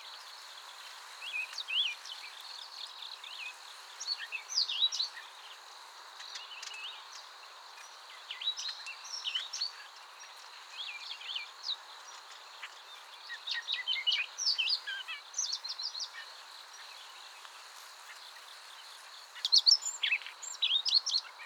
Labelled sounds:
Siberian Rubythroat (Calliope calliope)
- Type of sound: subsong